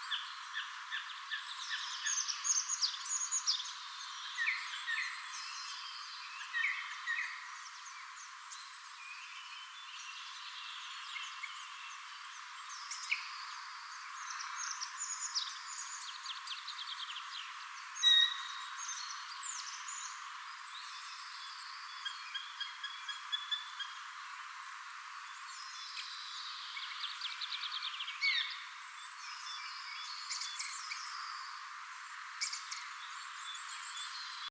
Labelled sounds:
Song Thrush (Turdus philomelos)